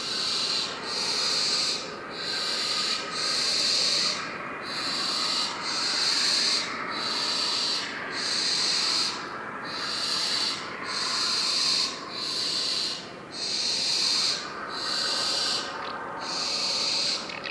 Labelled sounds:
Western Barn Owl (Tyto alba)